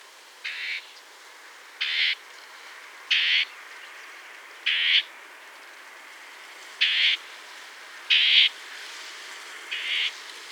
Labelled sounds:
Common Whitethroat (Curruca communis)
- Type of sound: call
- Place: Buc, Yvelines, Île-de-France, France
- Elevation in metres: 150
- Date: 2019-09-01 07:00